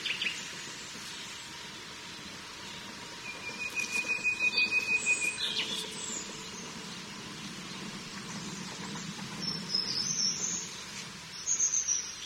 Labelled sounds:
African Reed Warbler (Acrocephalus baeticatus)
- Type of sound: song